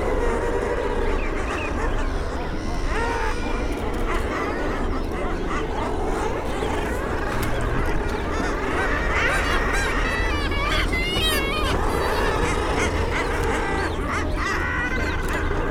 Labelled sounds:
Common Murre (Uria aalge)